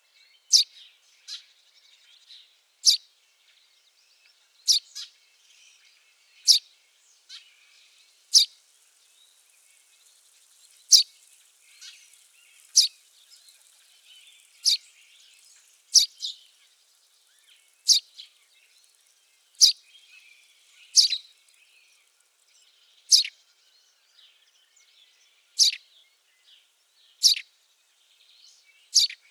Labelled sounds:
Eurasian Tree Sparrow (Passer montanus)
- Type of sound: call
- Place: Włodawa, włodawski, lubelskie, Poland
- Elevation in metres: 170
- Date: 2019-03-19 09:00